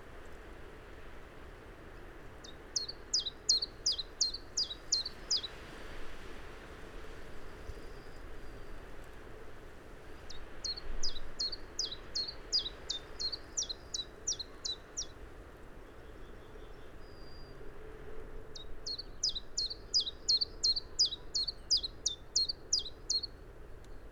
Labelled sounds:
Common Chiffchaff (Phylloscopus collybita)
- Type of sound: song